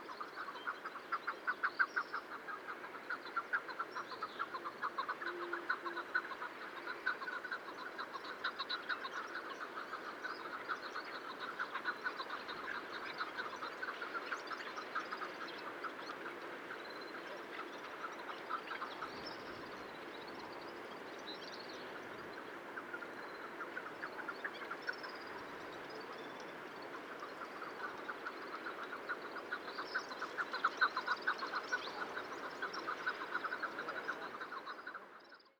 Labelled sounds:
Chukar Partridge (Alectoris chukar)
- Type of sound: song